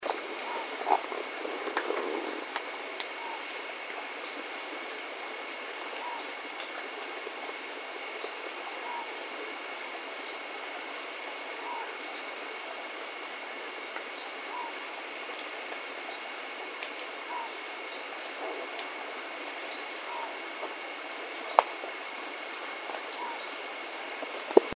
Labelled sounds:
Long-whiskered Owlet (Xenoglaux loweryi)
- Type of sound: song
- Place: ECOAN Lodge, Abra Patricia, San Martin, Peru
- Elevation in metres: 2200
- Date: 2013-07-01 18:30
- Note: Natural vocalizations from a distant individual singing from understory of temperate forest. Dark enough that color cannot be detected, but still light enough to see (and no moon)